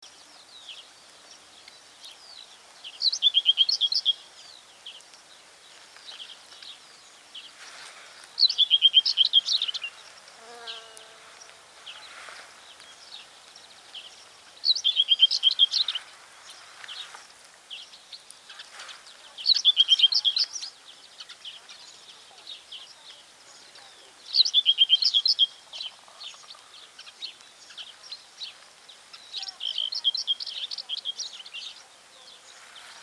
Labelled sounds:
Common Whitethroat (Curruca communis)
- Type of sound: aberrant, song
- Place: Stróżewo, Gmina Pyrzyce, Województwo zachodniopomorskie, Poland
- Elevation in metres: 20
- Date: 2017-05-29 08:30